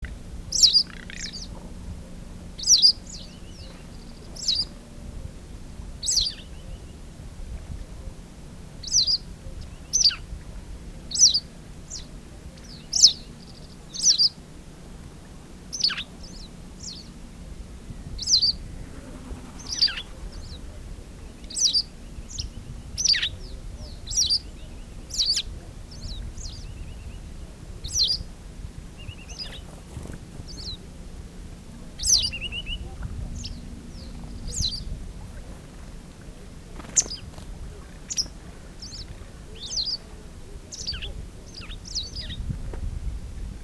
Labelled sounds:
White Wagtail (Motacilla alba)
- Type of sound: call
- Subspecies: alba
- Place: Mariinsko-Posadskiy rayon, Chuvashia, Russian Federation
- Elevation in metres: 50
- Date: 2017-05-23 19:00